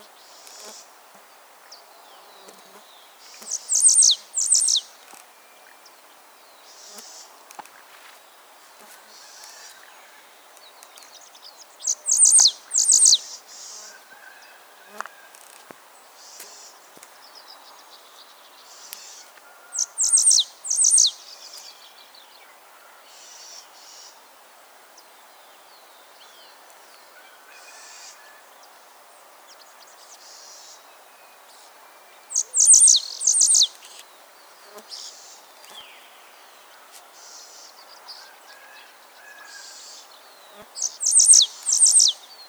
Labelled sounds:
Band-tailed Sierra Finch (Porphyrospiza alaudina)
- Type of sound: song